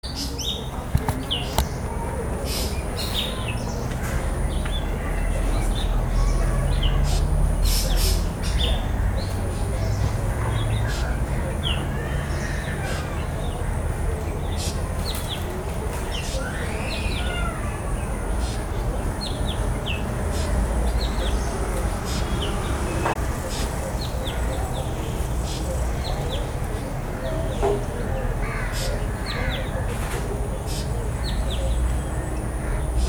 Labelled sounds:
Jerdon's Leafbird (Chloropsis jerdoni)
- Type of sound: call, song
- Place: Bardez (near Calangute), North Goa, Goa, India
- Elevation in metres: 10
- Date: 2014-11-20 12:30